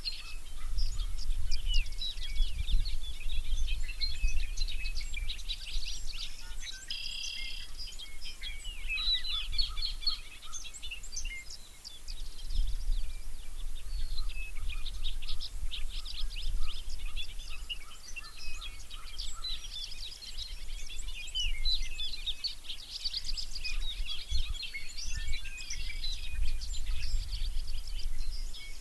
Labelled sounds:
Bobolink (Dolichonyx oryzivorus)
- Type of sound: song